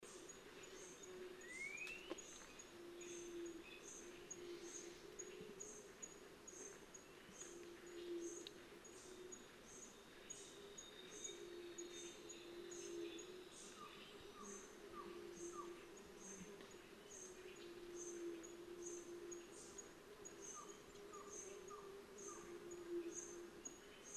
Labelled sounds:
Highland Guan (Penelopina nigra)
- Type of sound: call, flight display
- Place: Campamento El Triunfo, Chiapas, Mexico
- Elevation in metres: 2000
- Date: 2015-03-24 10:28
- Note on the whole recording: not seen; two birds, somewhat distant, giving song whistles and then flight displays